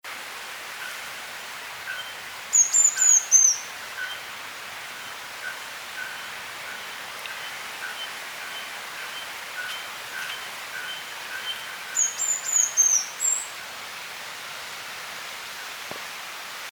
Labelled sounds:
Chestnut-headed Tanager (Thlypopsis pyrrhocoma)
- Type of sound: song
- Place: Macaé de Cima, Nova Friburgo, RJ, Brazil
- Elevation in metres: 950
- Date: 2017-10-28 10:30
- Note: Pair on edge of road in mid-successional Atlantic rain forest, about 15ft away